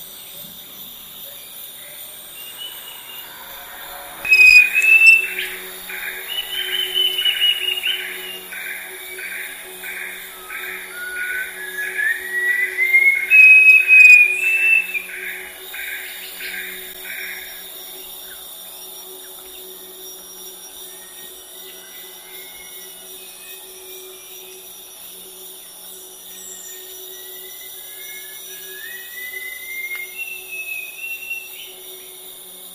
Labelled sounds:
Sooty-capped Babbler (Malacopteron affine)
- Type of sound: song